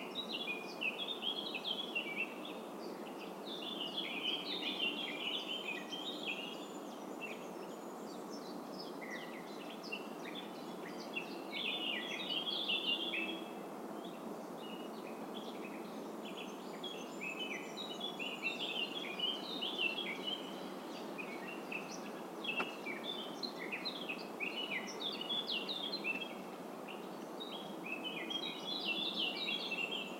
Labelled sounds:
Eurasian Blackcap (Sylvia atricapilla)
- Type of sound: song